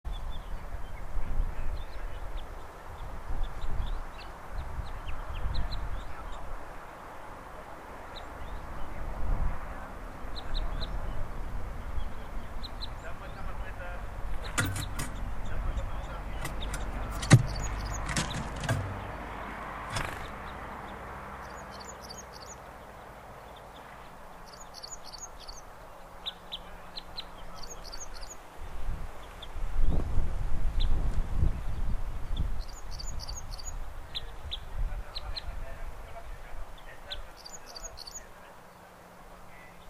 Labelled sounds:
Great Tit (Parus major)
- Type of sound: alarm call, call
- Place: refugio de la serpiente, estepa, Sevilla, Andalucía, Spain
- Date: 2015-01-10
- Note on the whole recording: In a bird feeder. Mountains wiht forest of Pinus Alepensis. En un comedero de pájaros. montañas con bosque de pinus Alepensis